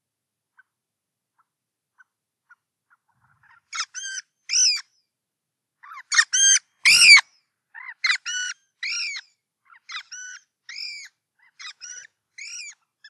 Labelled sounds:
White-tailed Ptarmigan (Lagopus leucura)